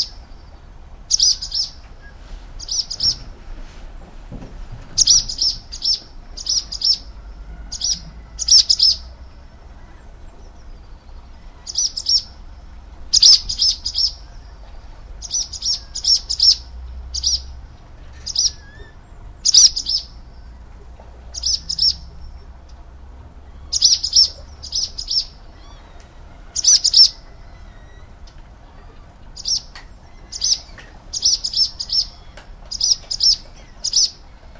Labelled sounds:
Barn Swallow (Hirundo rustica)